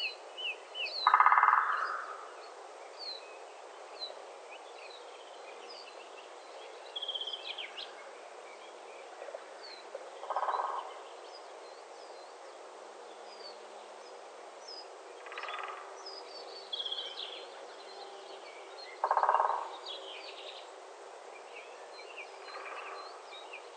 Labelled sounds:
Great Spotted Woodpecker (Dendrocopos major)